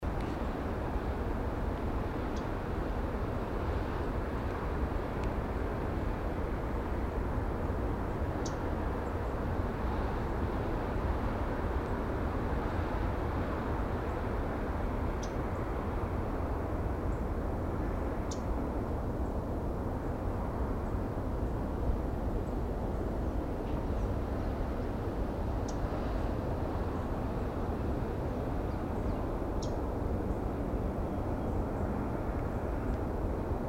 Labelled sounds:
Black-throated Grey Warbler (Setophaga nigrescens)
- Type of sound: call
- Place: Mayfield Park and Nature Preserve (near Austin), Travis County, Texas, United States
- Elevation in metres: 170
- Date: 2018-01-25 07:30
- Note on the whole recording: Warbler seen/heard. Continuing at location. First discovered by Jeff Dawson. Chip note